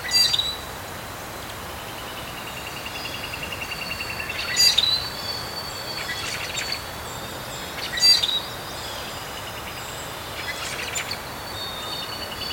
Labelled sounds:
Rusty Blackbird (Euphagus carolinus)
- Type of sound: song